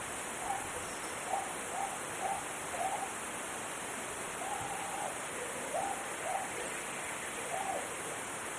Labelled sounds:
Sumatran Green Pigeon (Treron oxyurus)
- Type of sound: song
- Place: Mount Kerinci, West Sumatra, Sumatra, Indonesia
- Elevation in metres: 2100
- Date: 2015-02-27 09:30